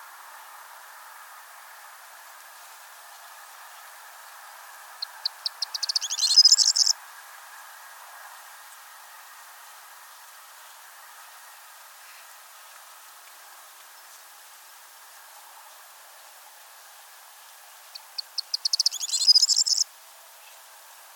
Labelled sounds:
Corn Bunting (Emberiza calandra)
- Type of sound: song